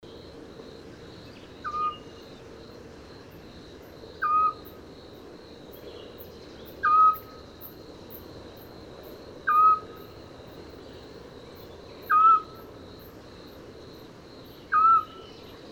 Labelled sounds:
Eurasian Scops Owl (Otus scops)
- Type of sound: song
- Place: Timoneda d'Alfés, Lleida, Catalonia, Spain
- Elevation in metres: 190
- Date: 2018-04-28 21:15